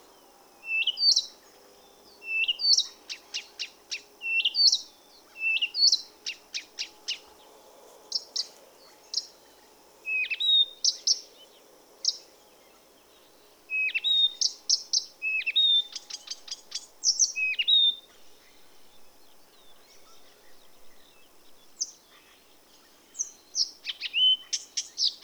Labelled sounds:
Blyth's Reed Warbler (Acrocephalus dumetorum)
- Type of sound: imitation, song
- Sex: male
- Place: Kirikumõisa, Põhja-Pärnumaa Rural Municipality, Pärnu maakond, Estonia
- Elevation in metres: 40
- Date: 2023-05-29 02:30
- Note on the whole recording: 9th BRW! This one is called Ridvi! Another lovely singer spotted near similar area! Got 2 in 1. Shame some weird sound made me stop but I got more audio of him on 30 may :) My recordings are usually around 1 hour or more long, to get MAXIMUM epic moments from their songs, as sometimes they make certain unique parts maybe 2x a time so it is always cool to get lots of different mimicries and epic tempos recorded! Sometimes I can't get more than 30 minutes because time ran out or weather was bad and had to get as much as I could. But usual goal is atleast 1h, as I don't wanna miss any cool parts!!! Cleaned audio from self made noise and sometimes shortened pauses. Used Tascam DR-05x to record this with barabol what has Videomic Me mic attached to my Tascam